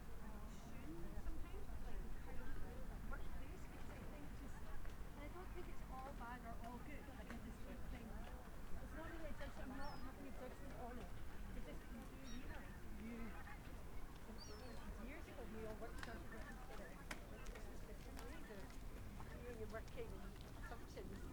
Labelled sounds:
Brant Goose (Branta bernicla)